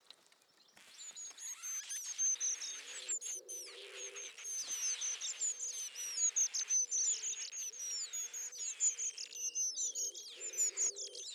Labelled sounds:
Long-tailed Tit (Aegithalos caudatus)
- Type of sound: begging call, call, hatchling or nestling
- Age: nestling
- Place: Great Britain (near Hessay), York, England, United Kingdom
- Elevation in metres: 20
- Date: 2020-05-17 05:30
- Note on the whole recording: begging calls 16 days after hatching; at rest calls; approx 5 nestlings; mic 5 cm from nest. 250Hz HPF